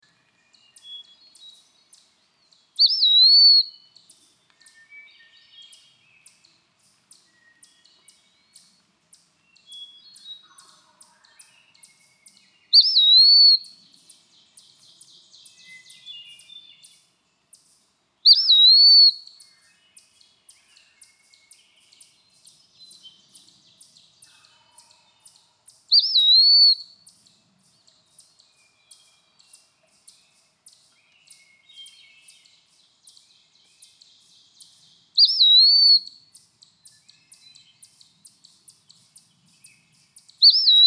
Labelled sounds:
Eastern Wood Pewee (Contopus virens)
- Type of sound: song
- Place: Lancy Brook Wetlands Brookline / Mason, Hillsborough County, New Hampshire, United States
- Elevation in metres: 110
- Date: 2020-05-30 10:30